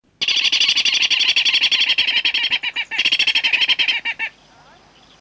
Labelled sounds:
Madagascar Rail (Rallus madagascariensis)
- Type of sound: song
- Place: Mantadia trail, Mantadia NP, Toamasina Prov., Madagascar
- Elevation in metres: 1000
- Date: 2001-11-16